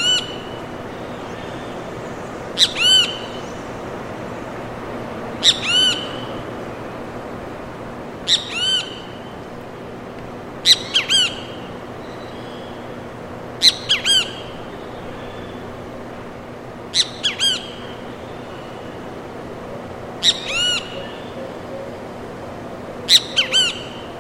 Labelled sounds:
Great Kiskadee (Pitangus sulphuratus)
- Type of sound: call